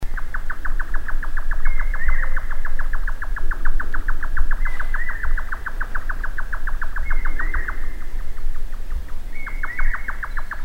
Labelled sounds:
Grey Nightjar (Caprimulgus jotaka)
- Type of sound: song
- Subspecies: jotaka
- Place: Eaglenest Wildlife Sanctuary, Arunachal Pradesh, India
- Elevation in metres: 2100
- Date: 2011-04-22 19:00
- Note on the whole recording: This taxon (jotaka) usually recognised as a separate species from indicus